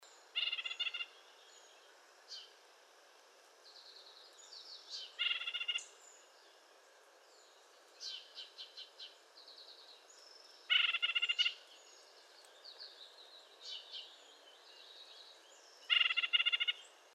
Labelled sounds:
White-breasted Nuthatch (Sitta carolinensis)
- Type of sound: call
- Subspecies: mexicana
- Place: Mesa El Campanero, Yécora, Sonora, Mexico
- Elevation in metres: 2100
- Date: 2018-07-30 06:21